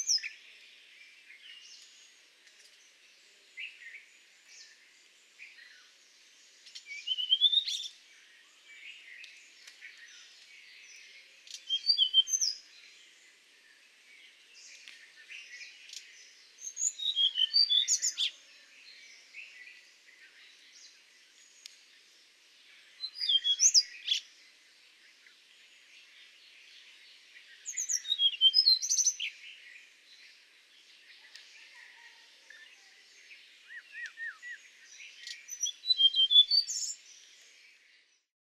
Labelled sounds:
Tickell's Blue Flycatcher (Cyornis tickelliae)
- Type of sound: song